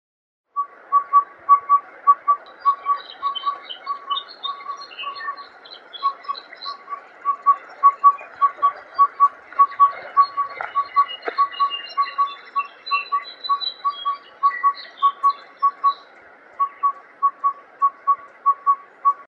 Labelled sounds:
Guatemalan Pygmy Owl (Glaucidium cobanense)
- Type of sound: call, song
- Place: Parque Regional Municipal (Astillero De San Marcos), San Marcos, Guatemala
- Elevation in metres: 2700
- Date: 2017-03-02 09:30